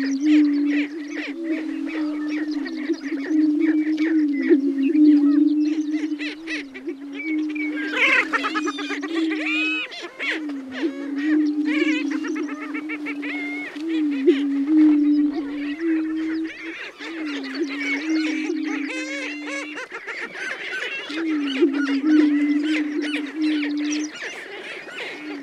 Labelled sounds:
Greater Prairie Chicken (Tympanuchus cupido)
- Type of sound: song